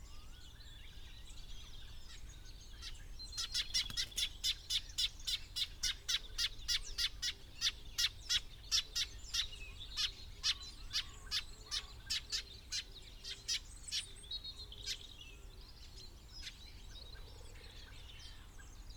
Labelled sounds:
Eurasian Tree Sparrow (Passer montanus)
- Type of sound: call
- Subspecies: montanus
- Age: adult
- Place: Ryedale District, (near Helperthorpe), North Yorkshire, England, United Kingdom
- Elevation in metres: 80
- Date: 2020-01-25 08:00
- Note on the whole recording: Tree sparrow call ... DPA 4060 ... Zoom H5 ... lavs clipped to twigs ... not filtered ... background noise